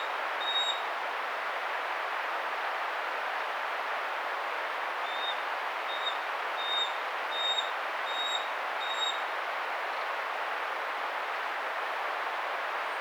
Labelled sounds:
Harris's Hawk (Parabuteo unicinctus)